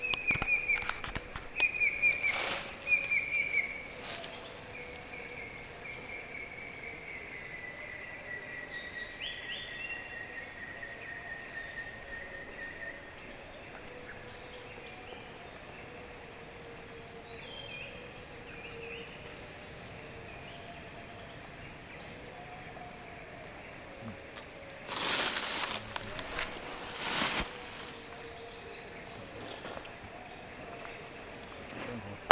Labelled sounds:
Banded Bay Cuckoo (Cacomantis sonneratii)
- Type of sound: call
- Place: Meru Betiri National Park Java, Indonesia
- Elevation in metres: 10
- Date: 2017-09-08 10:30